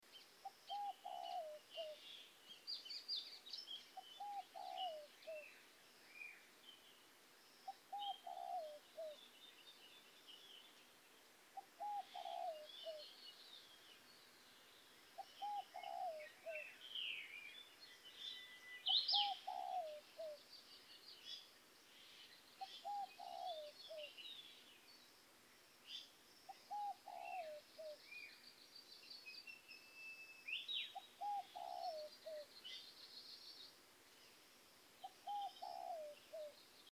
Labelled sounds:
Spotted Dove (Spilopelia chinensis)
- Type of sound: song
- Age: adult
- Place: Hangzhou Botanical Gardens, Hangzhou Shi, Zhejiang Sheng, China
- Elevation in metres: 10
- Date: 2018-05-13 07:10